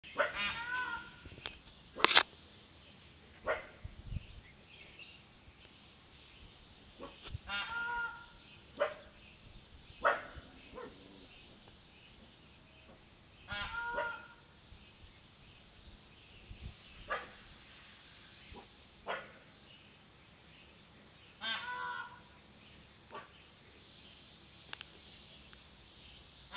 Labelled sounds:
Indian Peafowl (Pavo cristatus)
- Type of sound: call
- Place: Bardez (near Penha de França), North Goa, Goa, India
- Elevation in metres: 40
- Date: 2019-01-28 09:55
- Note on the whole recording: There's a dog barking in the background as this sound was probably unfamiliar to him. These calls are heard everyday from a group of 3-4 peafowls with 1 or 2 peahens regularly foraging in the dense vegetation in the area